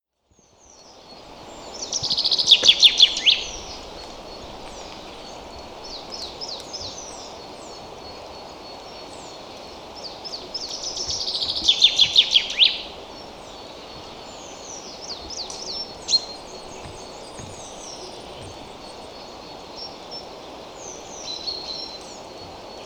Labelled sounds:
Common Chaffinch (Fringilla coelebs)
- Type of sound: song
- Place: Longobucco, Province of Cosenza, Calabria, Italy
- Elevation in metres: 1300
- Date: 2022-02-20 12:04